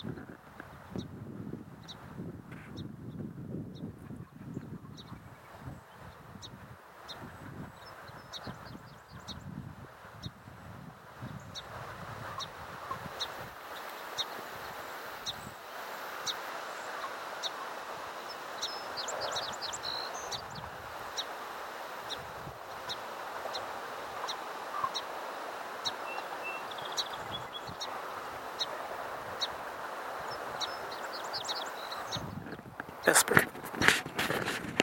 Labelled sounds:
Song Sparrow (Melospiza melodia)
- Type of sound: song
- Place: Riverside / Leopolds (near Ottawa), Ottawa Division, Ontario, Canada
- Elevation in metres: 90
- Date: 2015-07-11 16:30
- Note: Trying to confirm if bird singing at 9.0 19.0 and 31 is a vesper sparrow. Difficult to hear as Song Sparrows dominate recording with chips and 1 song in middle. This was recorded in wasteland, overgrown fields surrounded by urban development